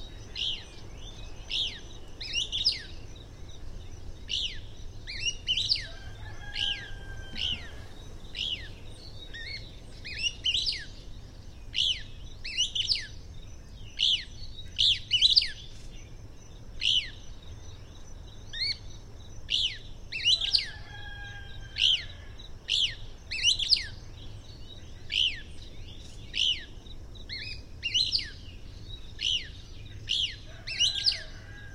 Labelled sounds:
Couch's Kingbird (Tyrannus couchii)
- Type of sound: song